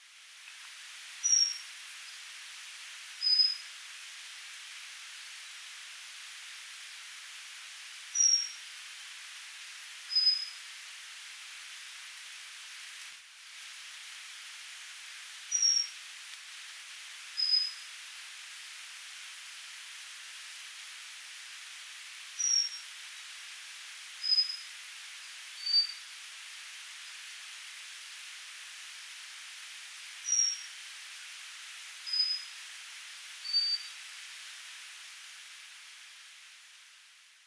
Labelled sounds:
Pygmy Cupwing (Pnoepyga pusilla)
- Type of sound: song
- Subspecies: pusilla
- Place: Phou Sam Soum, Xiangkhouang, Laos
- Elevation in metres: 2400
- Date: 2023-04-21 18:00